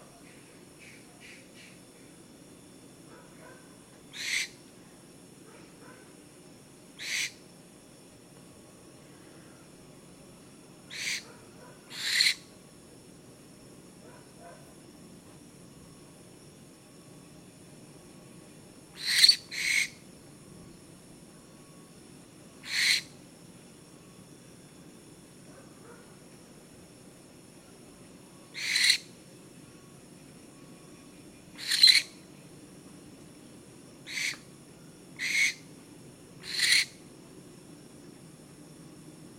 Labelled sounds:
American Barn Owl (Tyto furcata)